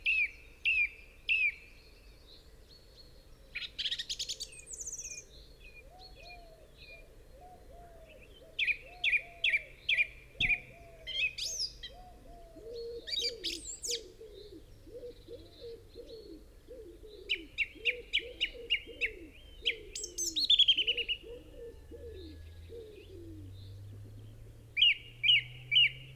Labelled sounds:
Song Thrush (Turdus philomelos)
- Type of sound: song
- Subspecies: clarkei
- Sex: male
- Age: adult
- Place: Ryedale District (near Helperthorpe), North Yorkshire, England, United Kingdom
- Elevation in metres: 70
- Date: 2020-03-27 06:27